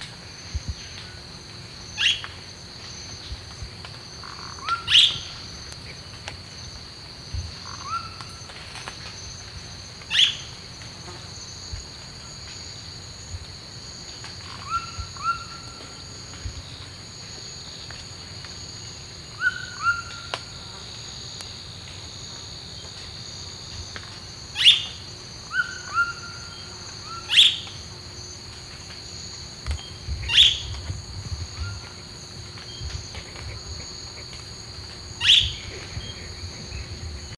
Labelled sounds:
Ash-throated Gnateater (Conopophaga peruviana)
- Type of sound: call